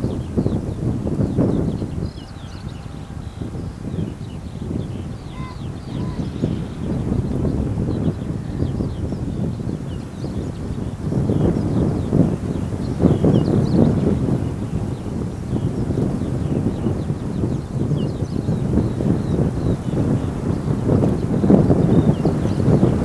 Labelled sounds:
Eurasian Skylark (Alauda arvensis)
- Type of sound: song